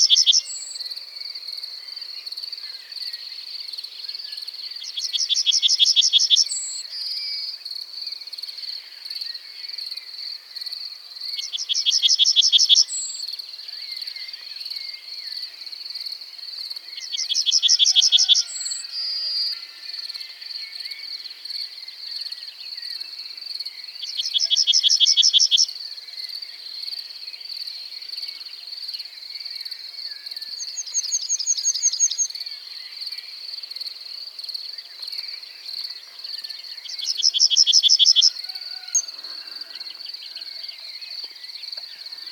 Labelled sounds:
Yellowhammer (Emberiza citrinella)
- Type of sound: song